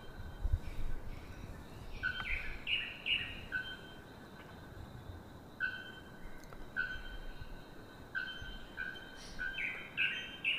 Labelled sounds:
Bare-throated Bellbird (Procnias nudicollis)
- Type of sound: song